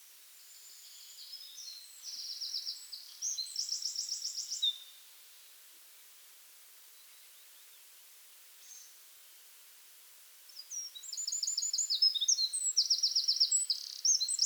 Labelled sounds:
Eurasian Wren (Troglodytes troglodytes)
- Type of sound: song
- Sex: male
- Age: adult
- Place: Mortenhals, Balsfjord kommune, Troms og Finnmark, Norway
- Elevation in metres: 120
- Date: 2020-06-30 02:00
- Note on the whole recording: MixPre3 II Telinga Stereo handheld mic, old quarry